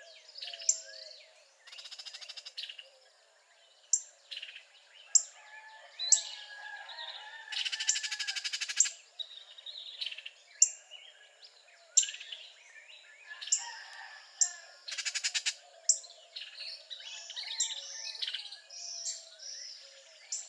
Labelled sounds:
Summer Tanager (Piranga rubra)
- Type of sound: call